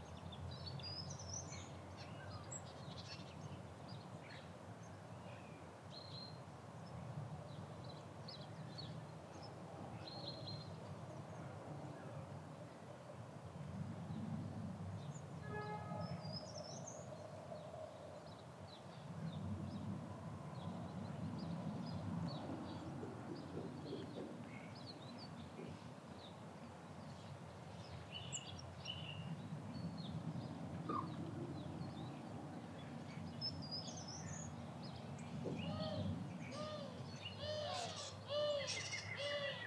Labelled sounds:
Common Starling (Sturnus vulgaris)